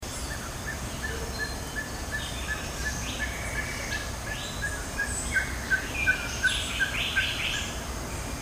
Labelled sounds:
Ferruginous Pygmy Owl (Glaucidium brasilianum)
- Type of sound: call
- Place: Comala, Comala, Colima, Mexico
- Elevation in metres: 650
- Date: 2021-07-18 09:11
- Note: Audio cortado al final, Habitat de huerto frutal en Amagua hotel